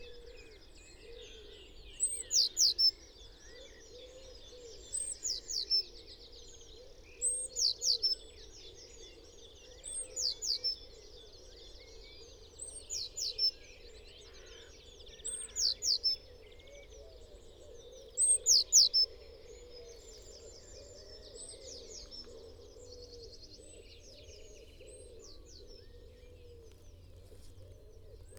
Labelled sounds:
Eurasian Blue Tit (Cyanistes caeruleus)
- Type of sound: song
- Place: Ryedale District (near Helperthorpe), North Yorkshire, England, United Kingdom
- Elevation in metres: 80
- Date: 2016-04-20 05:37
- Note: Blue tit song ..? not filtered ... parabolic